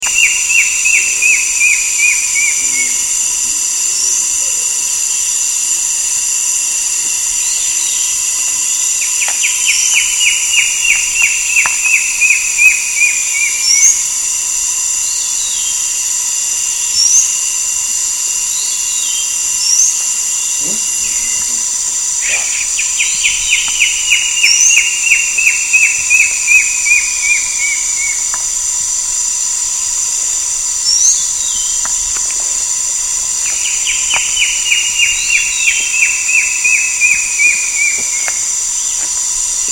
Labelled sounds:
Winchell's Kingfisher (Todiramphus winchelli)
- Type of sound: song
- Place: PICOP, Bislig, Mindanao, Philippines
- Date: 2009-05-04 09:00